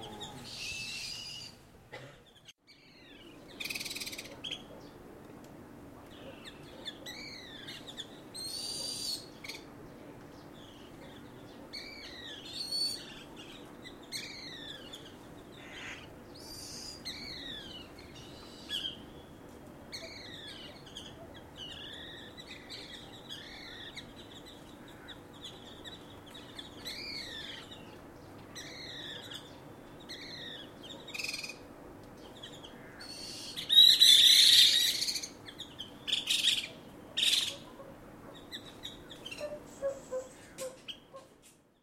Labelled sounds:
White-throated Laughingthrush (Pterorhinus albogularis)